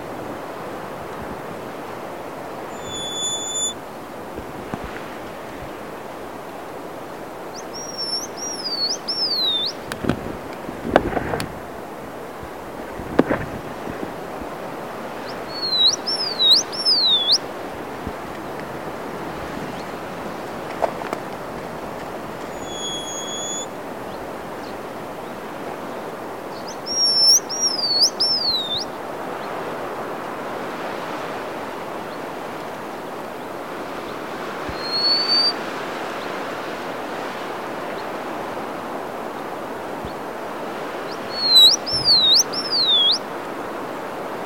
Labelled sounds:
Short-clawed Lark (Certhilauda chuana)
- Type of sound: song